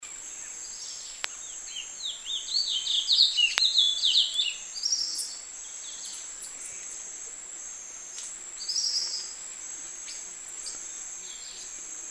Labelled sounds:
Chestnut-bellied Seed Finch (Sporophila angolensis)
- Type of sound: song
- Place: Caracaraí, Roraima, Brazil
- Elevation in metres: 50
- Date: 2001-07-16 12:38
- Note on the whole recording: Beside BR-210 between Caracaraí and Mucajaí - single bird in tree beside road - brown above with greyish head - below buffy with a bit of tawny streaking - crissum and rump a little rufous - massive black bill - presumably an immature male